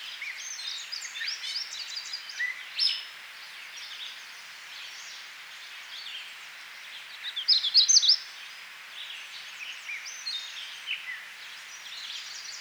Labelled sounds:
Magnolia Warbler (Setophaga magnolia)